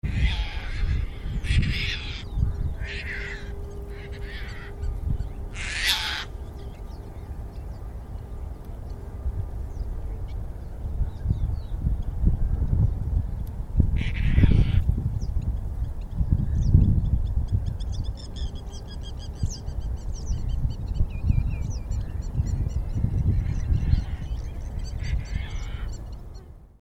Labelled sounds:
Caspian Tern (Hydroprogne caspia)
- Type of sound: flight call
- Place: Technopôle, Dakar, Senegal
- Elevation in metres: 1
- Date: 2013-01-13 10:00